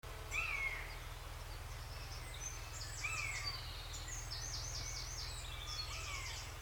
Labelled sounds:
Common Buzzard (Buteo buteo)
- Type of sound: flight call
- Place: galaroza, huelva, andalucía, Spain
- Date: 2017-05-03
- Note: El hábitat es bosque serrano de clima suave, algo poco común en estas latitudes, con roble melojo y quejigo además de plantaciones de castaño. El sotobosque es de helechos además de toda una rica comunidad de matorral mediterráneo